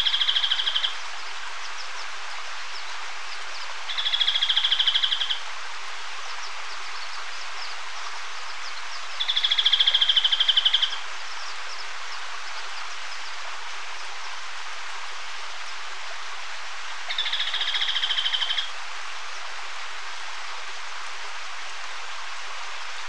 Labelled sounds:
Chusquea Tapaculo (Scytalopus parkeri)
- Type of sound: song